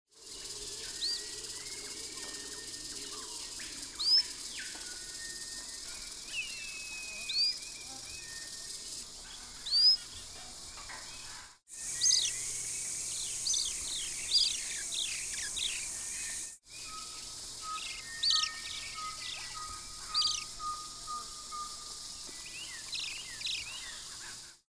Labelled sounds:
White-browed Purpletuft (Iodopleura isabellae)
- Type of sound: call
- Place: Yasuní Research Station, Parque Nacional Yasuní, Orellana, Ecuador
- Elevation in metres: 280
- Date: 2011-01-13 8:15